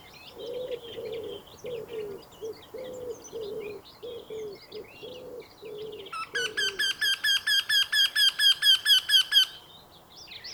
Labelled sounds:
Eurasian Wryneck (Jynx torquilla)
- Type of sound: call